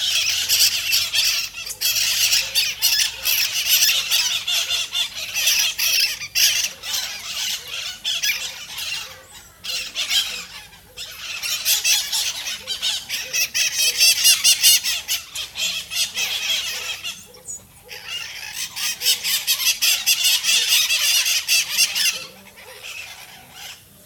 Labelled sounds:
White-eyed Parakeet (Psittacara leucophthalmus)
- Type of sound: song